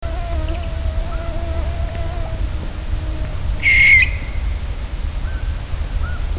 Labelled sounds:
American Barn Owl (Tyto furcata)
- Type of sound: call
- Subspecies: furcata
- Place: La Turba, Cienaga Zapata, Matanzas, Cuba
- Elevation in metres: 10
- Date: 2014-10-27 07:00
- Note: Early morning single call on the wooded edge of sawgrass swamp